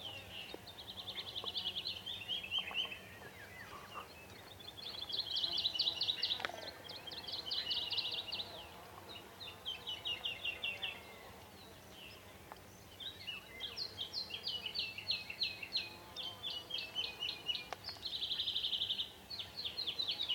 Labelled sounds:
Woodlark (Lullula arborea)
- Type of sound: song